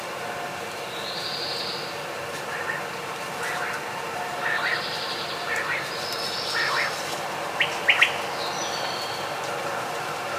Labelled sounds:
Common Quail (Coturnix coturnix)
- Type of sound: nocturnal flight call
- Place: Montpellier, Hérault, Occitanie, France
- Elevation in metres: 40
- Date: 2022-05-25 04:46